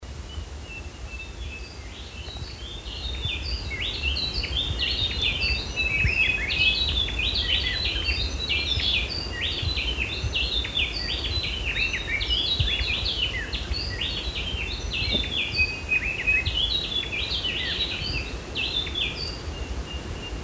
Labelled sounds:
Hermit Wood Wren (Henicorhina anachoreta)
- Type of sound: duet
- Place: Magdalena: San Lorenzo ridge, Sierra Nevada de Santa Marta, Colombia
- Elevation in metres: 2600
- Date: 2007-02-12 07:38
- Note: Humid forest. Krabbe (2008) cut 7. Tape reference: A 196-198